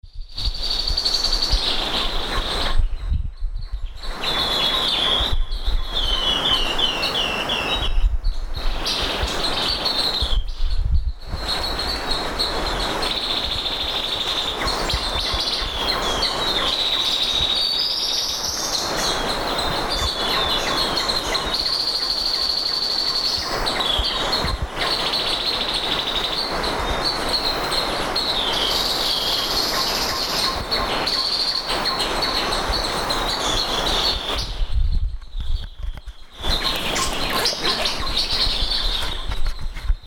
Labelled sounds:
Grey-headed Babbler (Stachyris poliocephala)
- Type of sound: call
- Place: Ulu Senegang, Crocker Range NP, Keningau, Sabah, Borneo, Malaysia
- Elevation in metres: 550
- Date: 2013-07-07 07:00